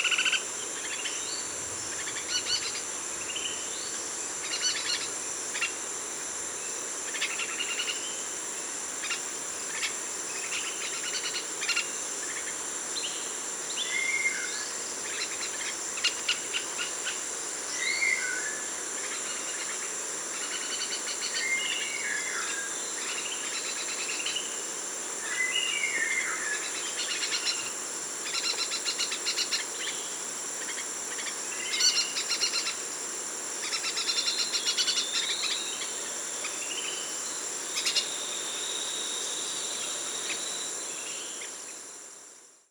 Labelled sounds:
Orange-backed Woodpecker (Reinwardtipicus validus)
- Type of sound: call